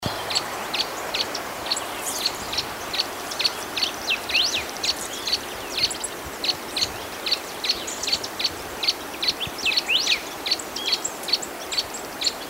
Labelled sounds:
Sooty-fronted Spinetail (Synallaxis frontalis)
- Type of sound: call
- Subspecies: fuscipennis
- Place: Barcena, Jujuy, Argentina
- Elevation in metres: 600
- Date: 2009-03-10
- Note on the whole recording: Two birds following each other through thick grass next to the road